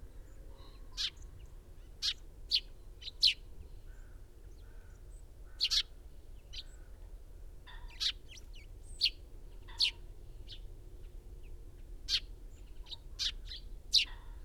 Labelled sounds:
Eurasian Tree Sparrow (Passer montanus)
- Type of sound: call